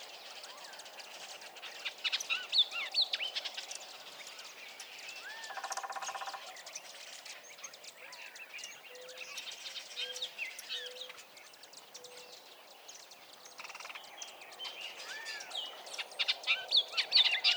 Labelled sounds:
Bullock's Oriole (Icterus bullockii)